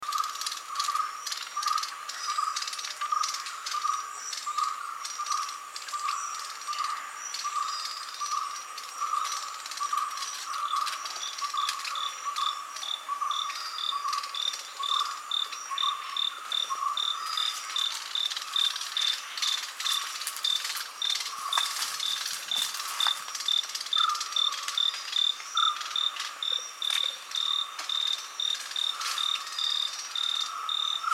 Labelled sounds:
Dark-fronted Babbler (Dumetia atriceps)
- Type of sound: alarm call, call
- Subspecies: bourdilloni
- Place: Thattekad Bird Sanctuary--Urulanthanni, Idukki County, Kerala, India
- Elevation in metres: 60
- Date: 2016-02-01 18:00